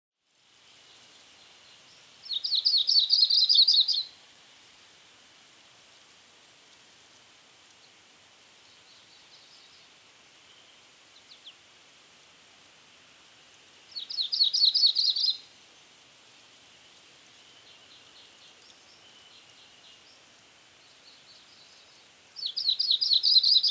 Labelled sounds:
Audubon's Warbler (Setophaga auduboni)
- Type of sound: call, song
- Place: Grand Teton National Park, Lupine Meadows Trail, Teton County, Wyoming, United States
- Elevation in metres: 2100
- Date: 2015-06-01 12:43
- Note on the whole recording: high in evergreens, called once